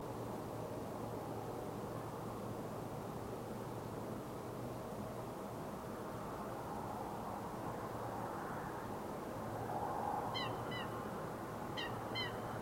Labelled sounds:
Eurasian Coot (Fulica atra)
- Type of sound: call, flight call
- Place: Driel, Overbetuwe, Gelderland, Netherlands
- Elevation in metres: 10
- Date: 2017-03-04 01:30